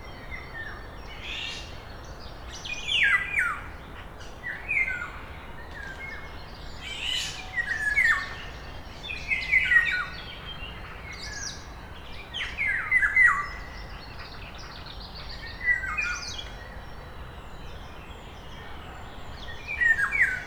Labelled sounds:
Eurasian Golden Oriole (Oriolus oriolus)